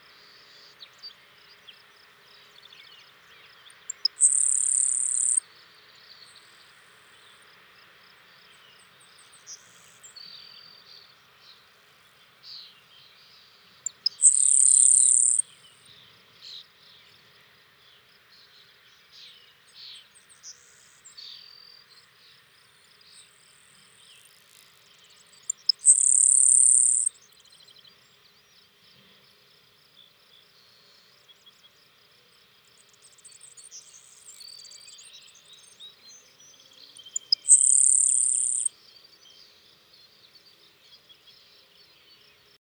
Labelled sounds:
Grasshopper Sparrow (Ammodramus savannarum)
- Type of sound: song